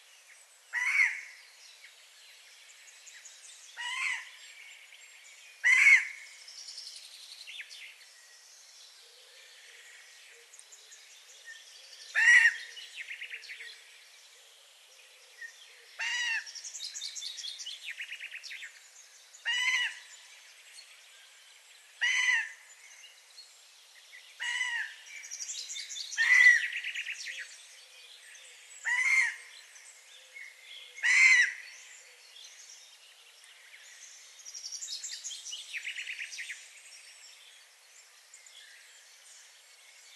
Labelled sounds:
Greater Spotted Eagle (Clanga clanga)
- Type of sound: call